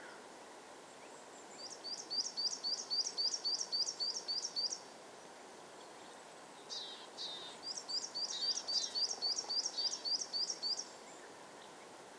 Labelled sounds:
Coal Tit (Periparus ater)